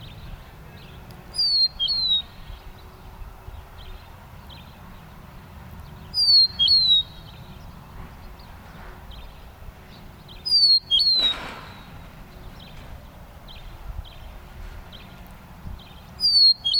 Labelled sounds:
Rufous-naped Lark (Mirafra africana)
- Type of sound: song